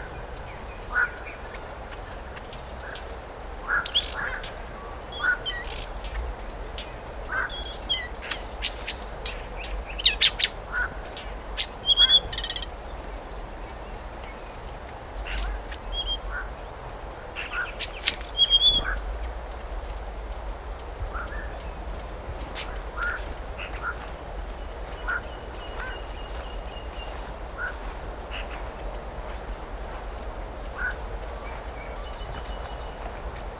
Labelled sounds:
Black-crowned Night Heron (Nycticorax nycticorax)
- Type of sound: call